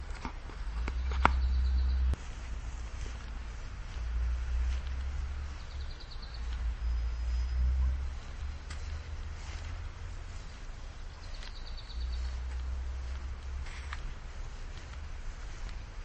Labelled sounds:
Lesser Whitethroat (Curruca curruca)
- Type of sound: song
- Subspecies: curruca
- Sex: male
- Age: adult
- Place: Gmina Kęty (near Kęty), Powiat oświęcimski, Małopolskie, Poland
- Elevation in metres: 280
- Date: 2021-05-19 13:20